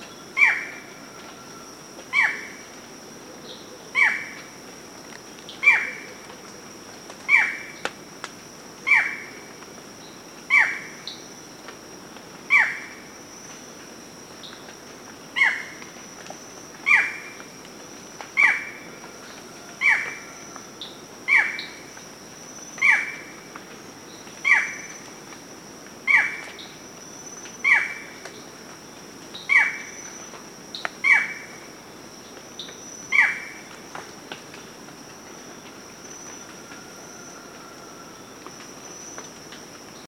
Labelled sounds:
Barred Forest Falcon (Micrastur ruficollis)
- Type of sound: song